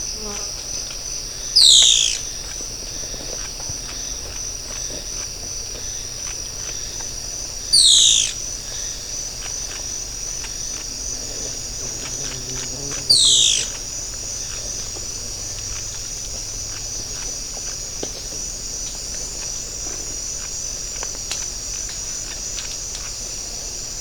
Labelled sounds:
Black-spotted Bare-eye (Phlegopsis nigromaculata)
- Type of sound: call
- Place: Brazil Fazenda Rancho Grande, Rondonia, Brazil
- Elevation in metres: 200
- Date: 1993-11-12